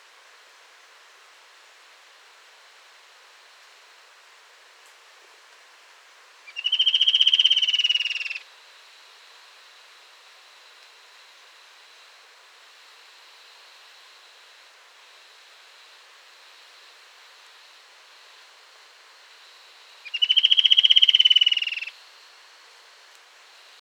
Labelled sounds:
Yellow-breasted Antwren (Herpsilochmus axillaris)
- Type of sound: song